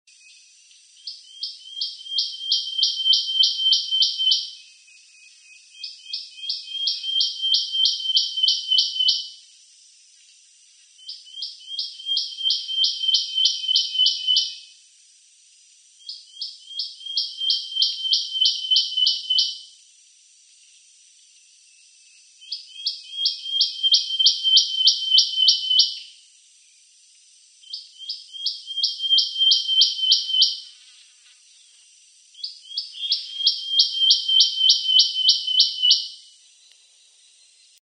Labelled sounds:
Ochre-collared Monarch (Arses insularis)
- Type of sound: song
- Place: Nimbokrang, Indonesia
- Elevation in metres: 40
- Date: 2009-07-30